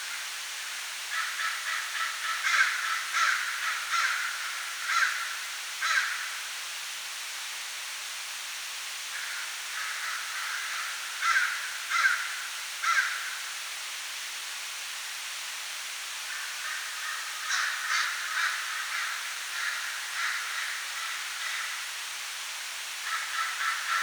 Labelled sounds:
American Crow (Corvus brachyrhynchos)
- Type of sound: call